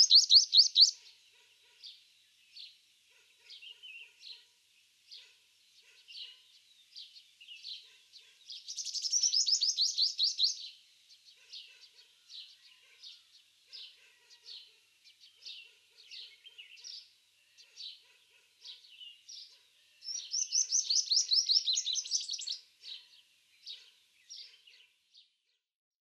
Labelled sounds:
Purple Sunbird (Cinnyris asiaticus)
- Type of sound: Song